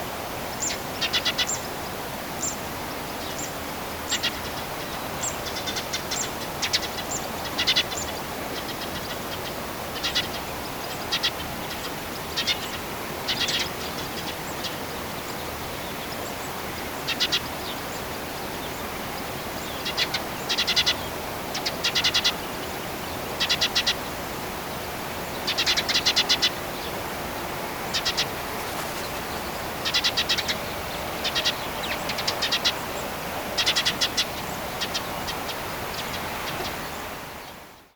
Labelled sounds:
Eurasian Tree Sparrow (Passer montanus)
- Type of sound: call